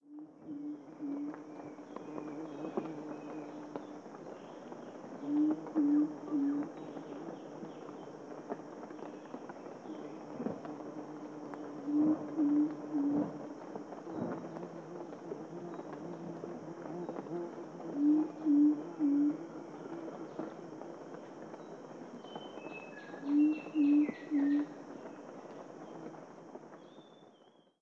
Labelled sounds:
Short-toed Coucal (Centropus rectunguis)
- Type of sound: call
- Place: Seribu Riam, Murung Raya, Central Kalimantan, Indonesia
- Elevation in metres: 850
- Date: 2014-03-27 06:30